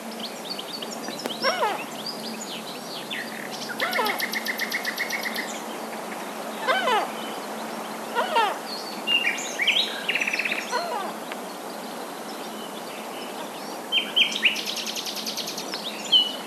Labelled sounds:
Yellow-legged Gull (Larus michahellis)
- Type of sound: flight call
- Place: Port-la-Nouvelle, Aude, Languedoc-Roussillon, France
- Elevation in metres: 10
- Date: 2013-06-04 10:00